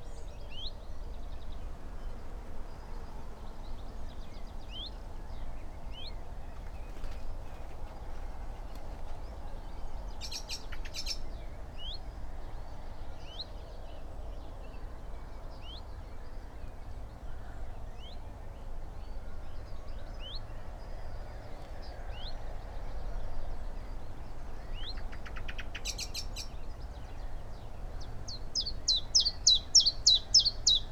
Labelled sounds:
Common Chiffchaff (Phylloscopus collybita)